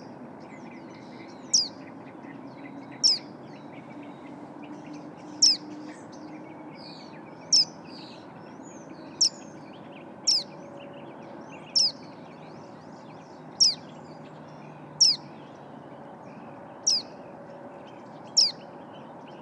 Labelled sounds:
Verdin (Auriparus flaviceps)
- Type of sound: call